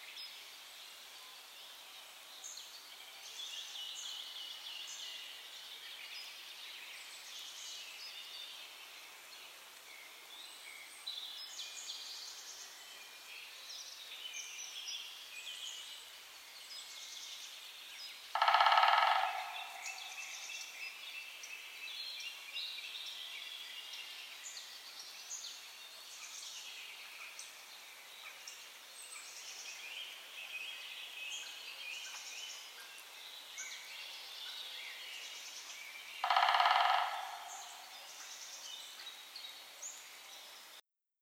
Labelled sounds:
Great Spotted Woodpecker (Dendrocopos major)
- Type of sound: drumming